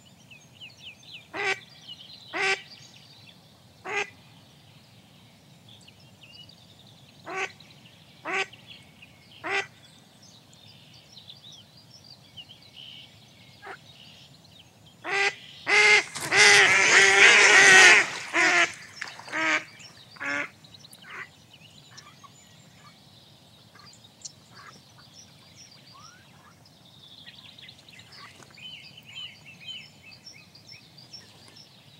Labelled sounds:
Mallard (Anas platyrhynchos)